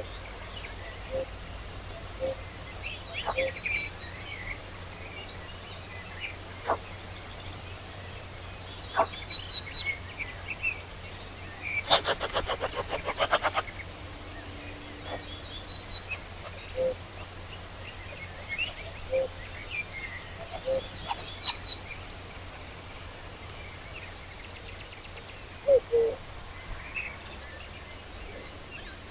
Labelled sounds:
Common Cuckoo (Cuculus canorus)